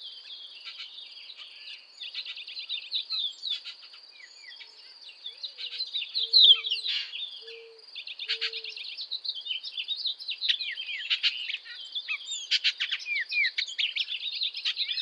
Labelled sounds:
Bullock's Oriole (Icterus bullockii)